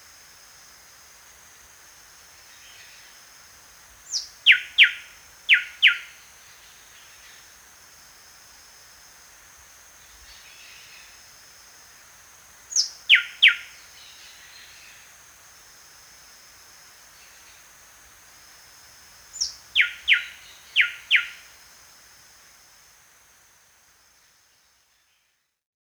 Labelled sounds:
Buff-breasted Wren (Cantorchilus leucotis)
- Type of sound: song